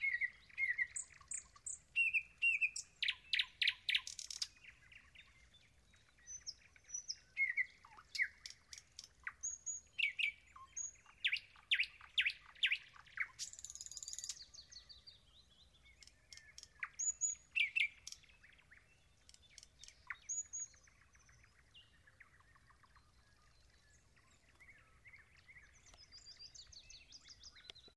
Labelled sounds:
Thrush Nightingale (Luscinia luscinia)
- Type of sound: song